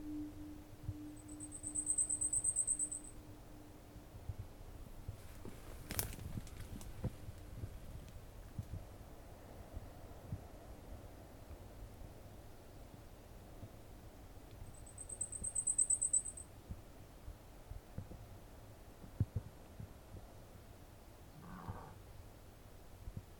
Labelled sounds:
Blackpoll Warbler (Setophaga striata)
- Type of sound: song
- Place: Seal Island, Yarmouth County, Nova Scotia, Canada
- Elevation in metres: 10
- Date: 2016-06-04 11:38